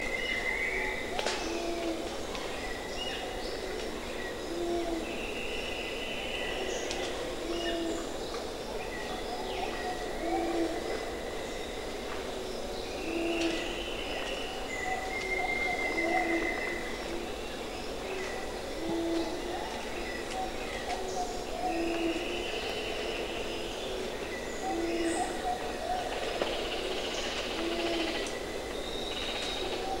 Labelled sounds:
Grey-headed Dove (Leptotila plumbeiceps)
- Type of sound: song
- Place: Bonampak, Chiapas, Mexico
- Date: 2003-04-11 09:30
- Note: ID certainty 100%. (Archiv. tape 164 side A track 19 seq. A)